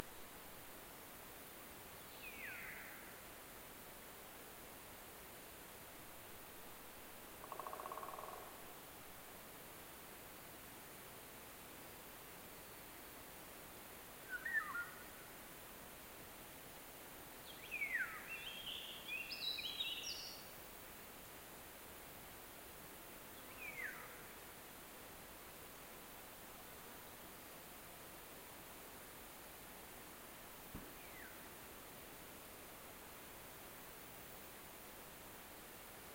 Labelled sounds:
Eurasian Golden Oriole (Oriolus oriolus)
- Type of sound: song
- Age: adult
- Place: Dubrava, Brescki rajon, Brest Region, Belarus
- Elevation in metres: 160
- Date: 2021-07-16 07:27